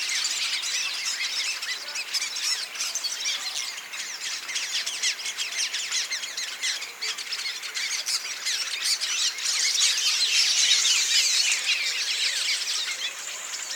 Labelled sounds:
Vieillot's Black Weaver (Ploceus nigerrimus)